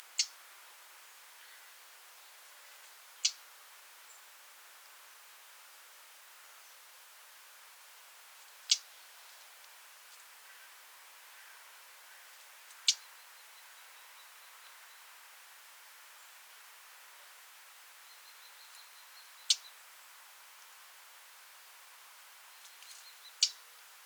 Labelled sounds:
Sedge Warbler (Acrocephalus schoenobaenus)
- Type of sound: call
- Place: Alter Flugplatz in Frankfurt-Bonames (near Frankfurt am Main), Darmstadt, Hessen, Germany
- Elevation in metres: 100
- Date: 2022-09-11 10:45